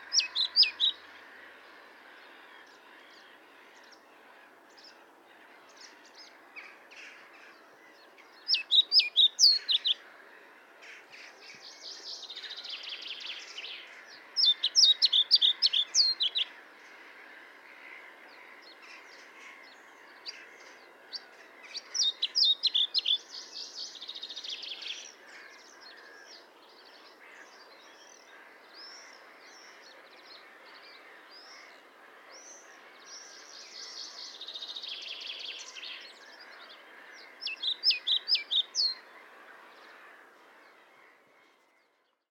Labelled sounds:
European Pied Flycatcher (Ficedula hypoleuca)
- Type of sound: song